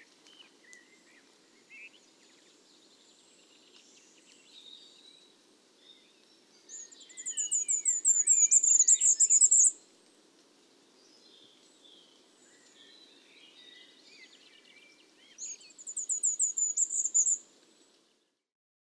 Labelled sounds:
Madeira Firecrest (Regulus madeirensis)
- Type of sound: song